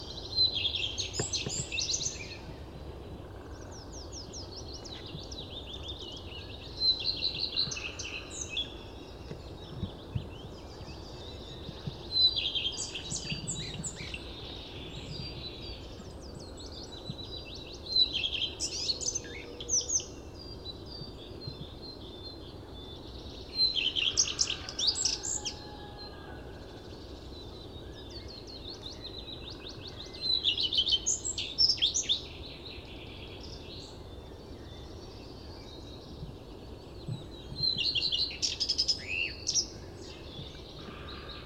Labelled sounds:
Common Redstart (Phoenicurus phoenicurus)
- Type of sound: song
- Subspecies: phoenicurus
- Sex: male
- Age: adult
- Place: Baarn, Baarn, Utrecht, Netherlands
- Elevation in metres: 10
- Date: 2021-04-23 09:20